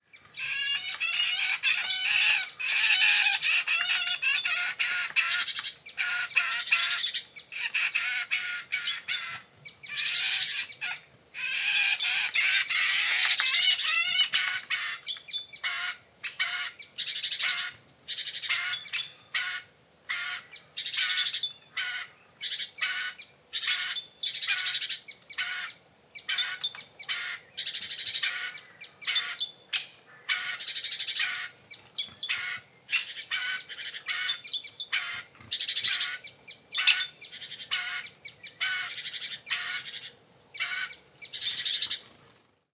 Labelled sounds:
Great Grey Shrike (Lanius excubitor)
- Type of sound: call
- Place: Degersjön, Umeå Municipality, Västerbottens län, Sweden
- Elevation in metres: 50
- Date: 2022-03-23 07:00